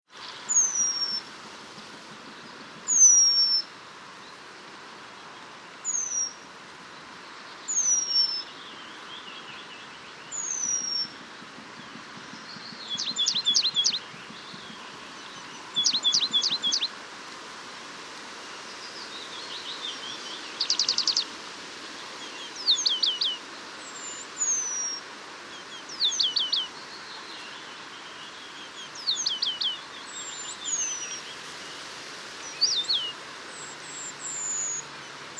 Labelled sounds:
Eurasian Penduline Tit (Remiz pendulinus)
- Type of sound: call, song
- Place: Bårby, Öland, Sweden
- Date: 2009-05-21 11:00
- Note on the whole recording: Windy trees in background